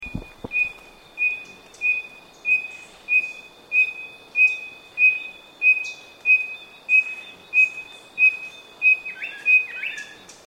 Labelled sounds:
Stripe-breasted Wren (Cantorchilus thoracicus)
- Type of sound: song
- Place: Arenal Observatory Lodge, Fortuna, Costa Rica
- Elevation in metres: 700
- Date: 2011-03-11